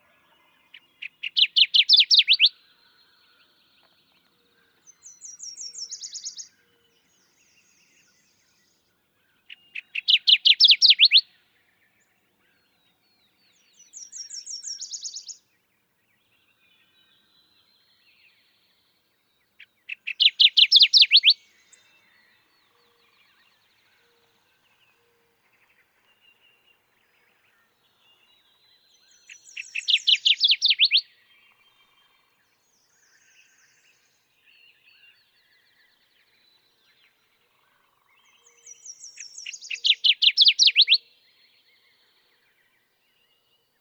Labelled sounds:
Kirtland's Warbler (Setophaga kirtlandii)
- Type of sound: song